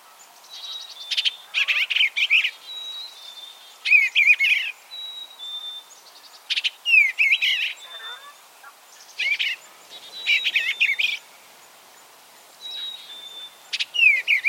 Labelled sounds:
Eastern Bluebird (Sialia sialis)
- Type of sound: song